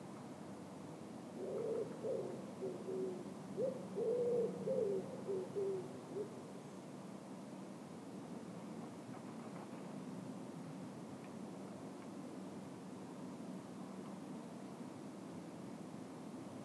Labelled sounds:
Common Wood Pigeon (Columba palumbus)
- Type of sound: song
- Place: Stadtwald Augsburg, WEST OF LANGES GERÄUMT, Germany
- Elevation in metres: 500
- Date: 2015-08-13 08:30
- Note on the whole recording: "song & wings" -- in mixed forest -- sound wa trapped